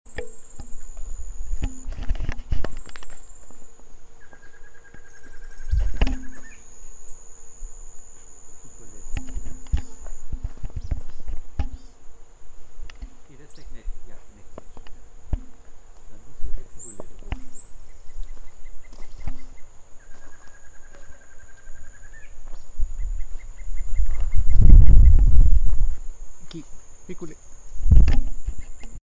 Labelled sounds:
Black-crowned Antshrike (Thamnophilus atrinucha)
- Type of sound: call
- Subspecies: atrinucha
- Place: Km 3 via Bolombolo - Concordia, Cauca Valley, Antioquia, Colombia
- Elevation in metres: 650
- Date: 2017-02-14 07:30